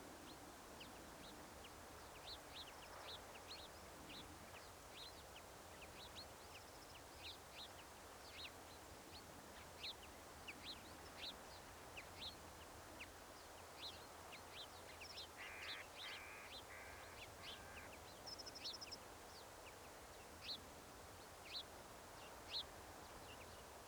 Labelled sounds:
House Sparrow (Passer domesticus)
- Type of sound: flight call
- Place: Armorique Natural Regional Park (near Ouessant), Finistère, Bretagne, France
- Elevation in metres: 30
- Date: 2018-10-30 09:00